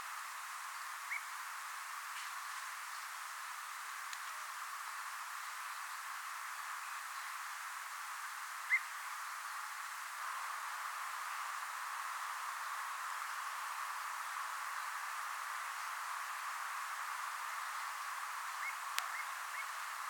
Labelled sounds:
Pied Avocet (Recurvirostra avosetta)
- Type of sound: flight call
- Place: Maarn, Utrechtse Heuvelrug, Utrecht, Netherlands
- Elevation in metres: 10
- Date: 2019-03-20 21:00